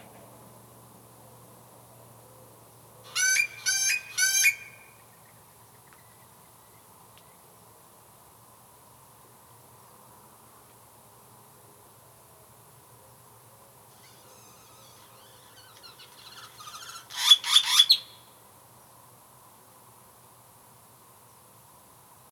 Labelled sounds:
Great-tailed Grackle (Quiscalus mexicanus)
- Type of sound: song